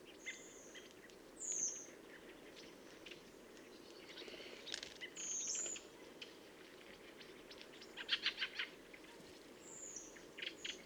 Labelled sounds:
Redwing (Turdus iliacus)
- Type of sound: flight call